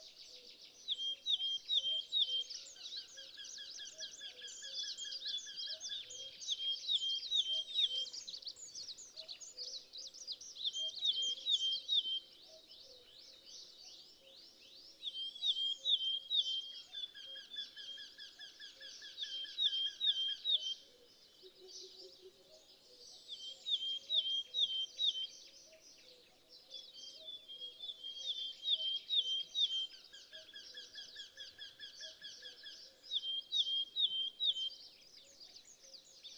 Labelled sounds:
Willow Tit (Poecile montanus)
- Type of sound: song